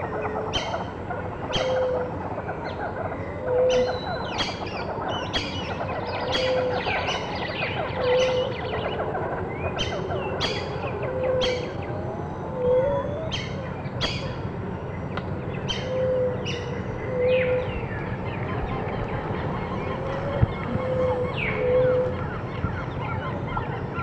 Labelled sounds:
Grey-fronted Dove (Leptotila rufaxilla)
- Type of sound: song